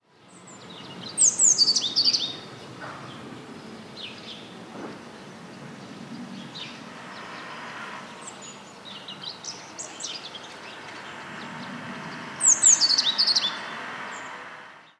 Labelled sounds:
African Blue Tit (Cyanistes teneriffae)
- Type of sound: song
- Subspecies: ultramarinus
- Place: Rafraf, Ras Jebel, Gouvernorat de Bizerte, Tunisia
- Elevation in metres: 20
- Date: 2015-11-12 07:00